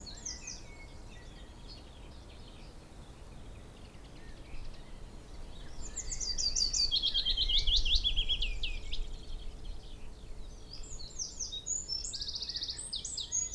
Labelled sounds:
Willow Warbler (Phylloscopus trochilus)
- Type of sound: song
- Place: Ryedale District (near West Heslerton), North Yorkshire, England, United Kingdom
- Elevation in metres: 150
- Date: 2017-05-23 06:39